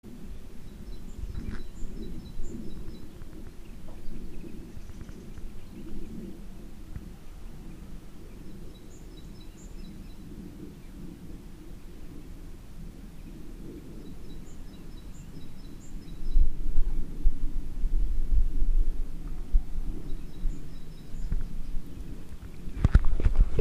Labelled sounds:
Great Tit (Parus major)
- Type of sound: song
- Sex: male
- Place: lora del río, sevilla, andalucía, Spain
- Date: 2014-01-15
- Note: This bird sing a litle. Second part of two by this recording. Mediterranean mixed forest with bush too. Este pájaro canta poco y débilmente pues no ha llegado aún la primavera, de hecho entre las dos partes de la grabación de las cuales ésta es la segunda, permanece callado largo tiempo. Bosque mediterráneo de olivos, pinos y encinas con matorral abundante de mirto, jara y otras especies